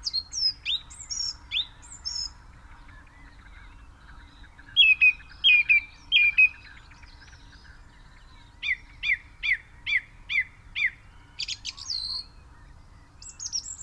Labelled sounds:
Song Thrush (Turdus philomelos)
- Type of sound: song